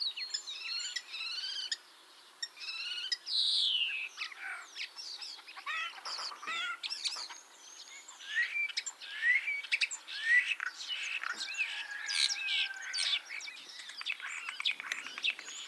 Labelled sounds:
Common Starling (Sturnus vulgaris)